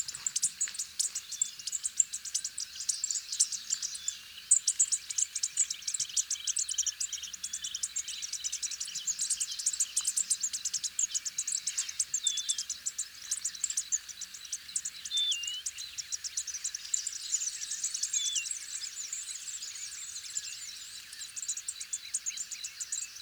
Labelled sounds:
American Bushtit (Psaltriparus minimus)
- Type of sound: call
- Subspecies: melanotis
- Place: San Pablo Etla, San Pablo Etla, Oaxaca, Mexico
- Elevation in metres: 1700
- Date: 2021-07-02 08:00